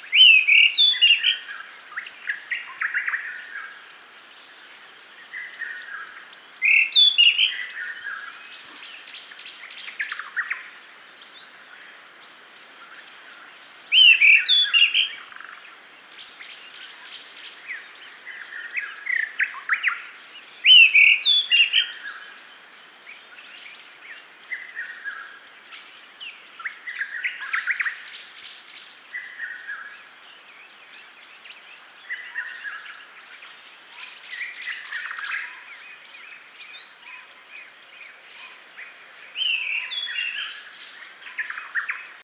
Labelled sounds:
Kurrichane Thrush (Turdus libonyana)
- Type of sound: song